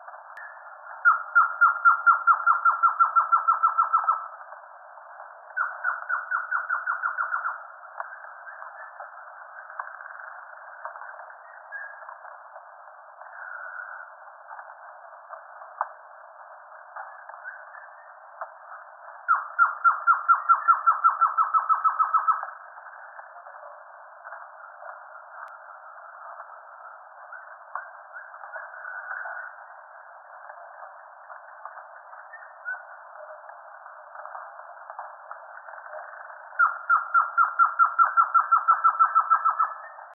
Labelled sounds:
Black Antshrike (Thamnophilus nigriceps)
- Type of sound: song